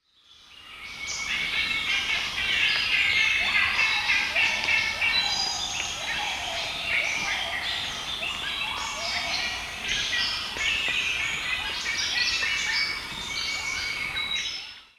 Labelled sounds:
White-throated Bulbul (Alophoixus flaveolus)
- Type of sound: song
- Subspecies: burmanicus
- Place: Thi Nuey Station, Thung Yai Naresuan Wildlife Sanctuary, Thailand
- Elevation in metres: 800
- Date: 2017-12-08 10:00